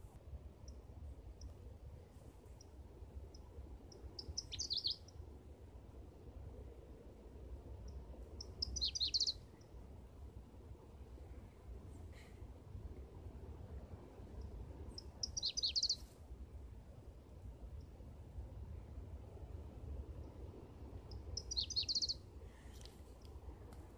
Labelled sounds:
Yellow-streaked Warbler (Phylloscopus armandii)
- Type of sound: song
- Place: Xining Shi, Qinghai Sheng, China
- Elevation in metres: 2500
- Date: 2016-09-06 17:30
- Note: Recording not modified in any way. Bird responded to pishing with this song. Bird was perched in a recently planted deciduous tree (something similar to an aspen), about 4 feet off the ground on a hillside, next to another, slightly smaller, Phylloscopus sp. which was silent. Unable to positively identify warbler by sight in the field, but its supercilium, chest, and belly were yellowish, with a paler patch at the throat. Identified as Yellow-streaked Warbler based on similarities of this recording with others on xeno-canto